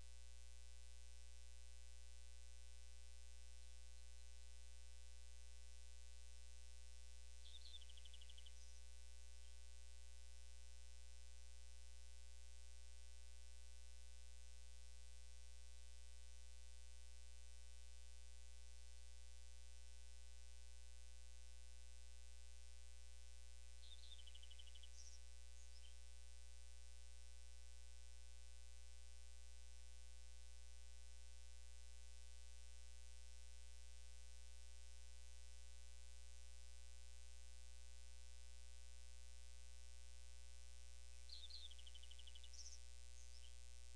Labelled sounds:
Lincoln's Sparrow (Melospiza lincolnii)
- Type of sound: song